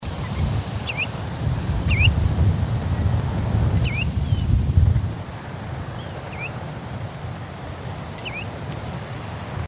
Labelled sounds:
Spotted Redshank (Tringa erythropus)
- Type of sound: flight call
- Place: Keldsnor, Denmark
- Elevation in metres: 1
- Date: 1986-08-05
- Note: Tape ref. A_442-452